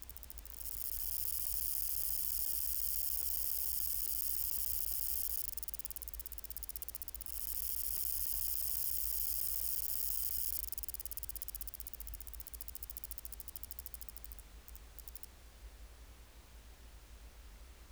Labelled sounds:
Eurasian meadow katydid (Conocephalus dorsalis)
- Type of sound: calling song